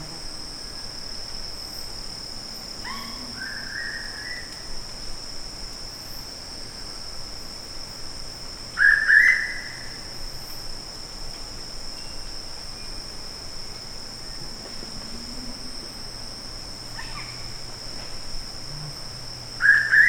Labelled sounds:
Hooded Pitta (Pitta sordida)
- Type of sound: song